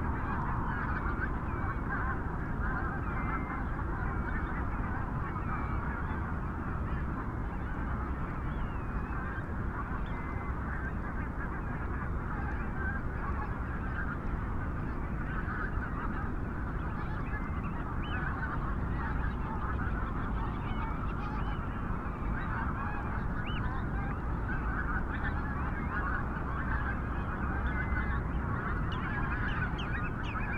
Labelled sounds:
Pink-footed Goose (Anser brachyrhynchus)